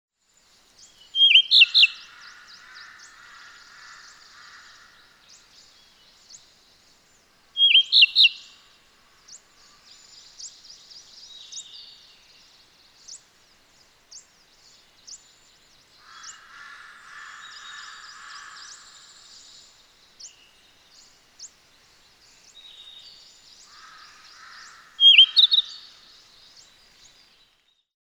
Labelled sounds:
Rusty-tailed Flycatcher (Ficedula ruficauda)